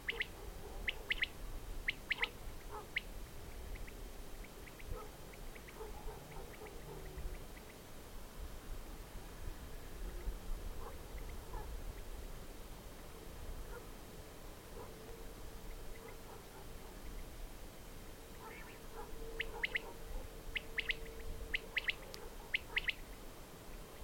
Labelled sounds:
Common Quail (Coturnix coturnix)
- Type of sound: song